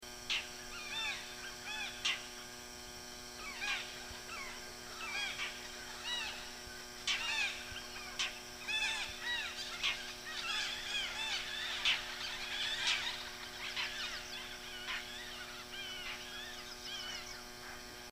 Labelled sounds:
Indochinese Roller (Coracias affinis)
- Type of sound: call
- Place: Sorng Rokavorn Community Forest, Oddar Meanchey Province, Cambodia
- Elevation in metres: 50
- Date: 2010-11-23 07:15
- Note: May be a seperate species, usually known as Black-billed Roller